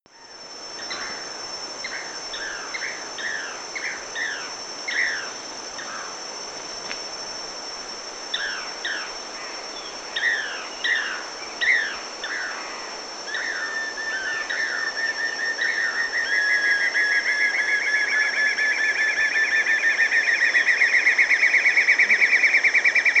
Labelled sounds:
Black-and-yellow Broadbill (Eurylaimus ochromalus)
- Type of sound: call, song
- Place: Sarawak; Sri Aman Division, Batang Ai National Park, Lubang Baya field station, Malaysia
- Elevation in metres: 150
- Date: 2017-10-09 09:35
- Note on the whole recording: calls and songs from 2-3 individuals (either a pair or dueling neighbors); possibly an aggressive response to playback of Surniculus lugubris; hillside above river in secondary forest Field Number: SWK2017 JRS 194